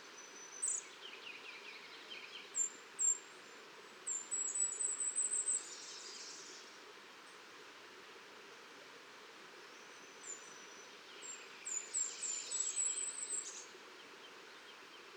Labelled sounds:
Golden-crowned Kinglet (Regulus satrapa)
- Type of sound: song